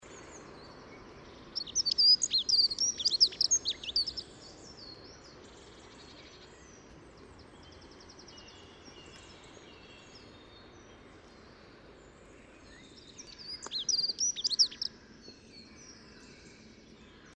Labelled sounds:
Dunnock (Prunella modularis)
- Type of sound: song
- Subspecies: occidentalis
- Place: London Borough of Haringey (near London), Greater London, England, United Kingdom
- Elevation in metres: 80
- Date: 2019-02-23 08:00